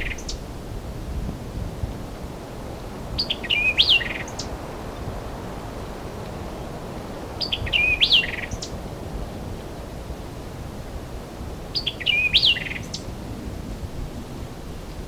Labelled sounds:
White-eyed Vireo (Vireo griseus)
- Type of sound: song